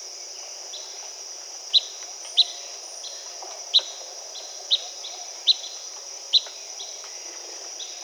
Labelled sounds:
White-throated Pewee (Contopus albogularis)
- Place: Regina, Arrondissement of Cayenne, French Guiana
- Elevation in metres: 60
- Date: 2023-08-11